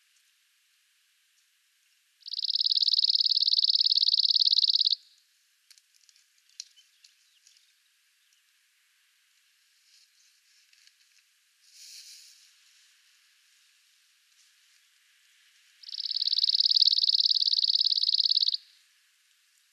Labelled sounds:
Chipping Sparrow (Spizella passerina)
- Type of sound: song